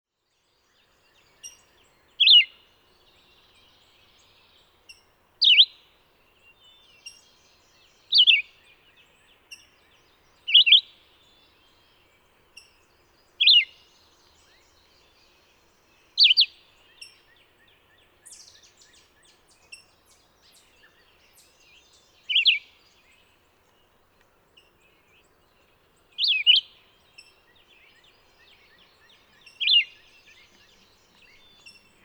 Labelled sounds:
Red-eyed Vireo (Vireo olivaceus)
- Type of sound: song
- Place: Elsen's Hill, DuPage County, Illinois, United States
- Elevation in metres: 240
- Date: 2020-05-22 06:26